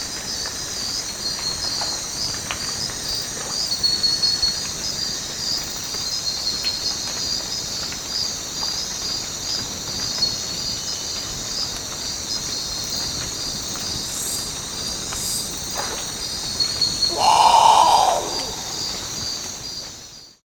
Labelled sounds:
Great Potoo (Nyctibius grandis)
- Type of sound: song